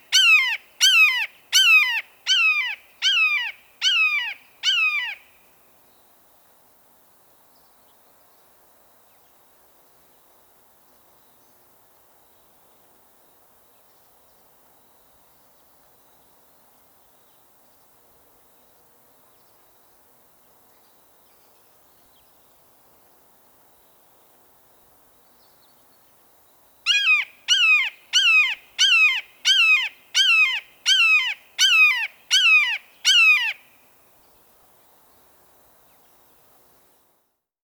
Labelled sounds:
Red-shouldered Hawk (Buteo lineatus)
- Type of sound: call